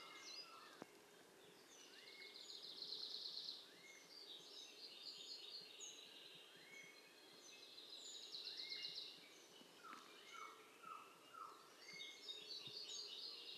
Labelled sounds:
Mountain Trogon (Trogon mexicanus)
- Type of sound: song